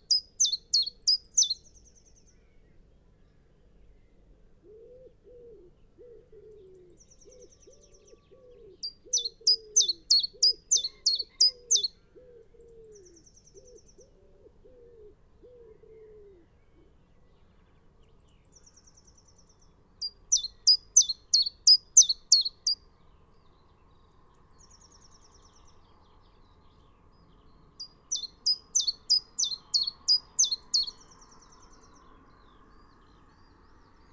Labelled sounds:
Common Chiffchaff (Phylloscopus collybita)
- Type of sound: song